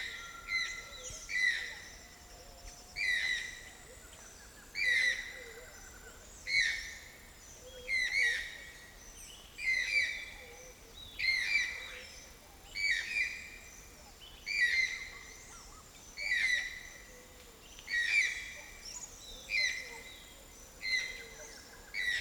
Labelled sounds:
Channel-billed Toucan (Ramphastos vitellinus)
- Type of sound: call